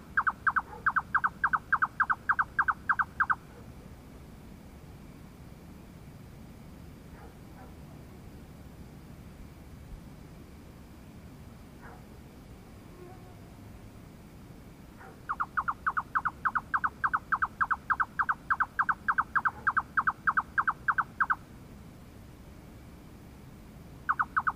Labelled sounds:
Red-necked Nightjar (Caprimulgus ruficollis)